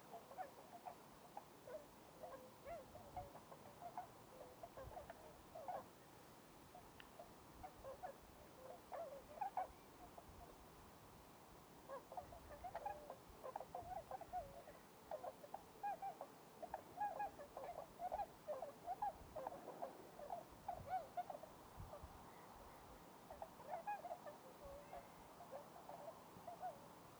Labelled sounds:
Tundra Swan (Cygnus columbianus)
- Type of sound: call